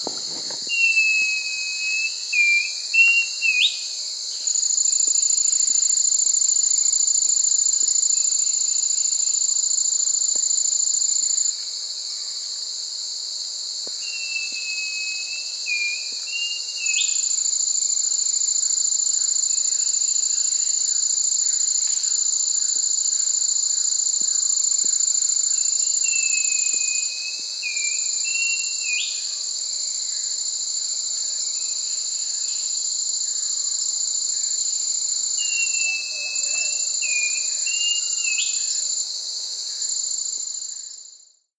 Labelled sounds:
Brown-winged Schiffornis (Schiffornis turdina)
- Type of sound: song
- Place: Reserva Natural Palmarí, Rio Javarí, AM, Brazil
- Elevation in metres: 80
- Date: 2018-08-21 08:00